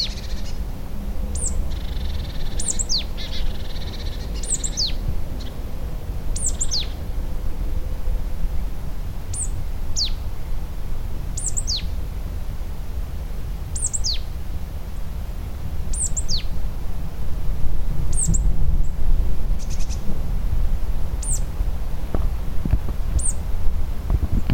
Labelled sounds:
Marsh Tit (Poecile palustris)
- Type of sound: alarm call